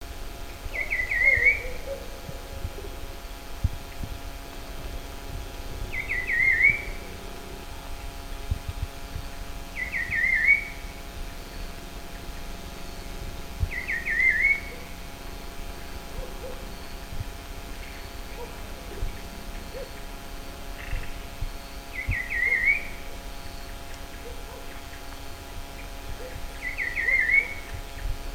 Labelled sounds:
Rufous-browed Peppershrike (Cyclarhis gujanensis)
- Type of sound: song
- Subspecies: ochrocephala
- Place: Piedade de Caratinga, Minas Gerais, Brazil
- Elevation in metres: 900
- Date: 2017-09-01 07:00